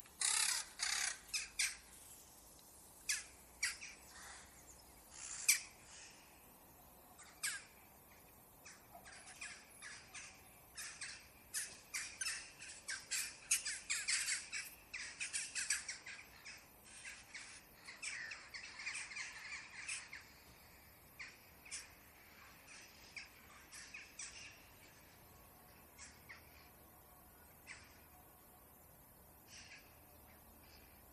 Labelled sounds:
Western Jackdaw (Coloeus monedula)
- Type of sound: flight call
- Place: Brederolaan, Eindhoven, Noord-Brabant, Netherlands
- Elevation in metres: 20
- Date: 2017-11-06 09:48